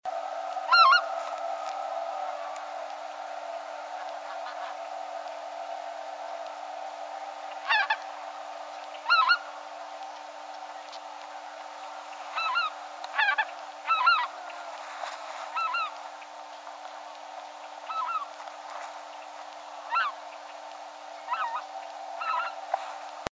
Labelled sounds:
Greater White-fronted Goose (Anser albifrons)
- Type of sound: call
- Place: Talon Landing Rd, Cameron Parish, Louisiana, United States
- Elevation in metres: 3
- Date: 2009-01-11 17:21
- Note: Flyover group of about 25